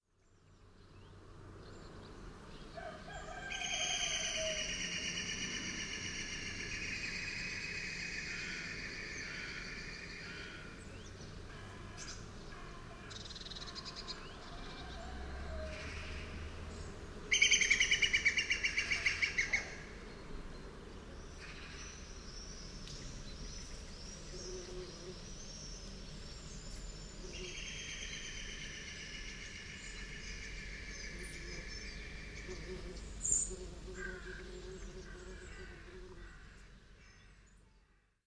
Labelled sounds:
Iberian Green Woodpecker (Picus sharpei)
- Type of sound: flight call
- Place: Belcaire, Aude, Languedoc-Roussillon, France
- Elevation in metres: 1000
- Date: 2015-07-28 07:30